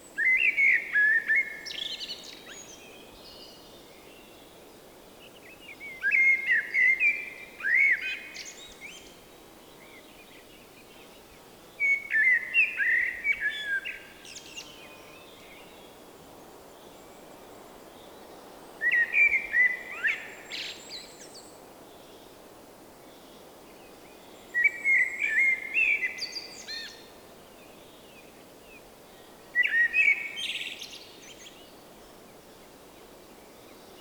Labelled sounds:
Common Blackbird (Turdus merula)
- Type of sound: song